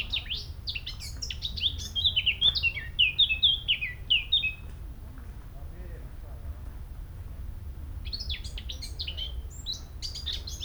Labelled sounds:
Eurasian Blackcap (Sylvia atricapilla)
- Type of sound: song